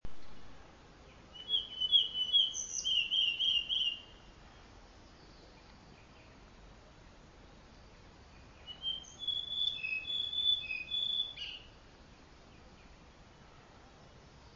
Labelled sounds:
Chinese Blue Flycatcher (Cyornis glaucicomans)
- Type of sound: song
- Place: Bifengxia, Sichuan, China
- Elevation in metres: 1000
- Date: 2010-05-23
- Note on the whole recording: Recorded by Henk Hendriks